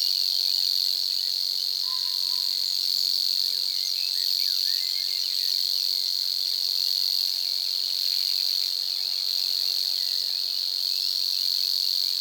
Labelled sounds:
Savi's Warbler (Locustella luscinioides)